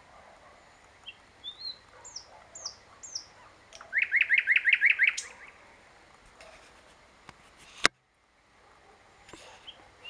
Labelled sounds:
Thrush Nightingale (Luscinia luscinia)
- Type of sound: song